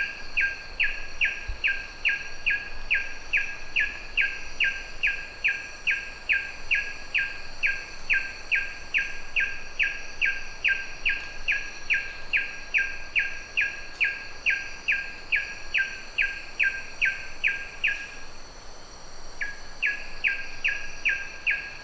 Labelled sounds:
Pin-striped Tit-Babbler (Mixornis gularis)
- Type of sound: song